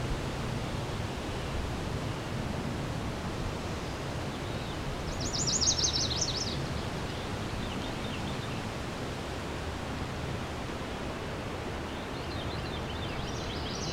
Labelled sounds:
Chestnut-sided Warbler (Setophaga pensylvanica)
- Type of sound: song